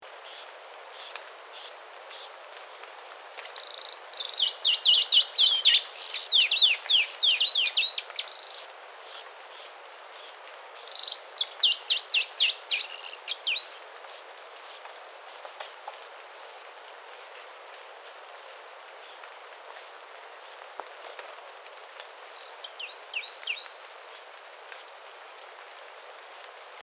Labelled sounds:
Slaty Brushfinch (Atlapetes schistaceus)
- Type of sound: call, song
- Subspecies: schistaceus
- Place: R. N. Rio Blanco, Caldas, Colombia
- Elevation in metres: 2600
- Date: 2008-07-19 14:00